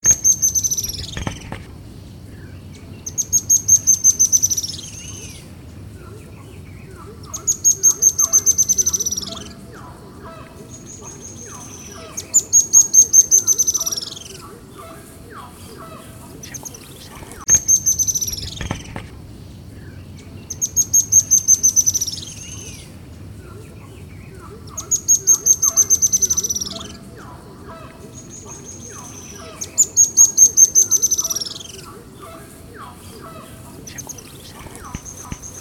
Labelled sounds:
Grey-headed Spinetail (Cranioleuca semicinerea)
- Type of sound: call
- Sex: male
- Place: Agronomia UFGO - Rio Meia Ponte/Córrego Samambaia., Brazil
- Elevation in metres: 800
- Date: 2019-09-26 07:00
- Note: Casal construindo ninho em uma arvore farinheiro ( ) - Margem direita do rio totalmente pastagens para gado com algumas arvores - DO outro lado mata alta semidecidual primária. - Com Dr. Luigi Seroni, JAyrson Araujo e Igor